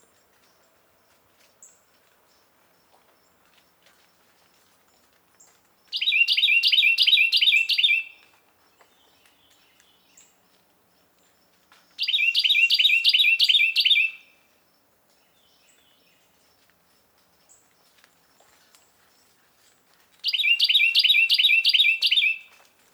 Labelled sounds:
Carolina Wren (Thryothorus ludovicianus)
- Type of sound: song